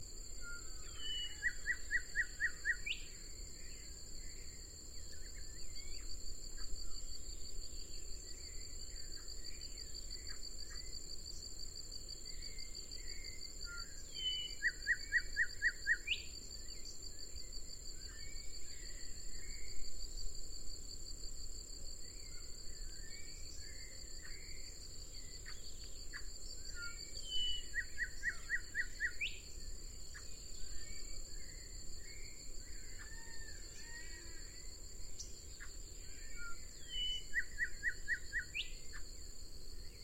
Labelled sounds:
Banded Wren (Thryophilus pleurostictus)
- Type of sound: song
- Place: Temimilcingo, Morelos, Mexico
- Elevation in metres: 1000
- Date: 2014-06-08 07:30